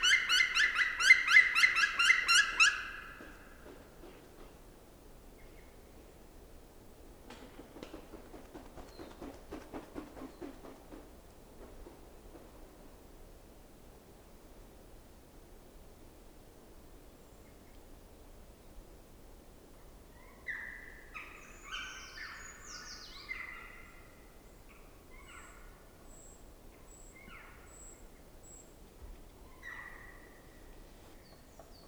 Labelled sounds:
Black Woodpecker (Dryocopus martius)